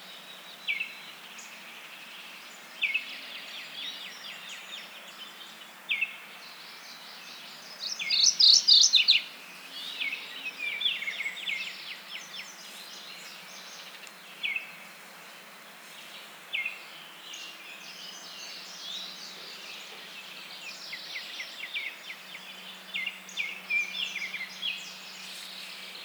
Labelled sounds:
Mourning Warbler (Geothlypis philadelphia)